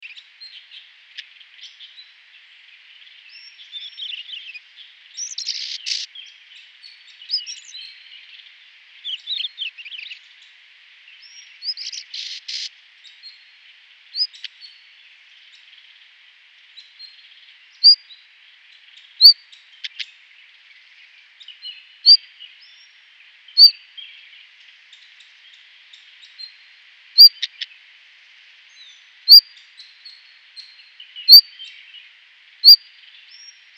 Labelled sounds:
Red-flanked Bluetail (Tarsiger cyanurus)
- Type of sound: song
- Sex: male
- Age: adult
- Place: Haiwan Forest Park, Fengxian, Shanghai, China
- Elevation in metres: 0
- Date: 2021-02-09 06:42
- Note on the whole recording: BY SONY PCM-A10